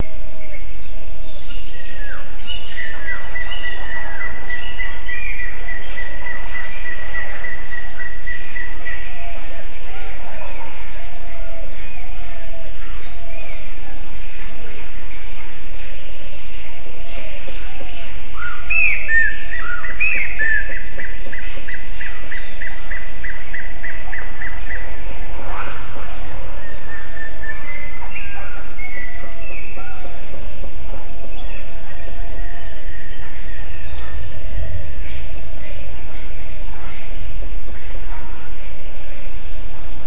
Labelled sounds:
Palani Laughingthrush (Montecincla fairbanki)
- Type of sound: song
- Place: Kodaikanal, Dindigul, Tamil Nadu, India
- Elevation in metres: 2100
- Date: 2018-07-30 07:40